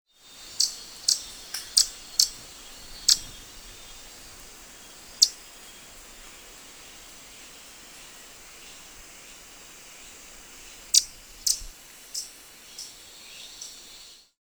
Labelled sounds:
Grey-breasted Sabrewing (Campylopterus largipennis)
- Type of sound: call
- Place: Cristalino Jungle Lodge, MT, Brazil
- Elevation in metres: 200
- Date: 2011-09-01 6:50